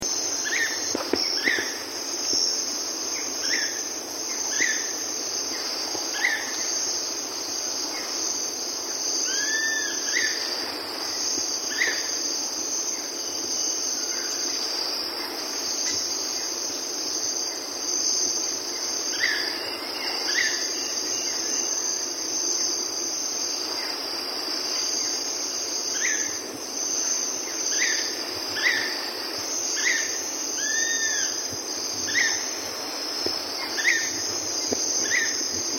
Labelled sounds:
Dusky-capped Flycatcher (Myiarchus tuberculifer)
- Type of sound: call, song
- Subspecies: atriceps
- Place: Cañon Verde, Chuquisaca, Bolivia
- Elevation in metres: 1150
- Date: 1992-03-14
- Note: At dusk. Pretty dark already